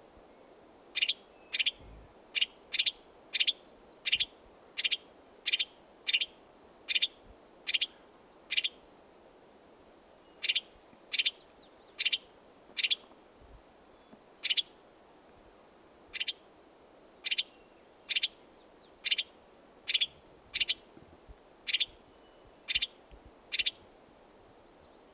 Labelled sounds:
Western Tanager (Piranga ludoviciana)
- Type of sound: call